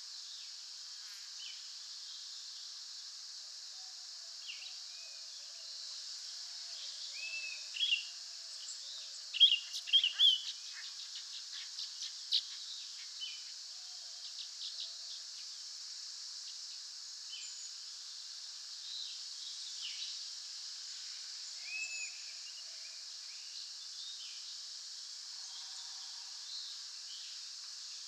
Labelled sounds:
Dusky-capped Flycatcher (Myiarchus tuberculifer)
- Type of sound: call